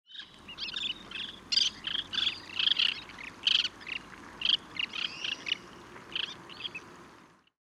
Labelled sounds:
Lesser Sand Plover (Charadrius mongolus)